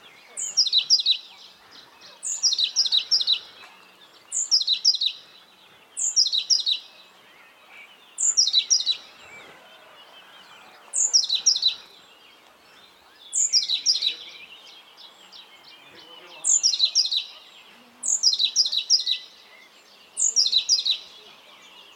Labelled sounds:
African Blue Tit (Cyanistes teneriffae)
- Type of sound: call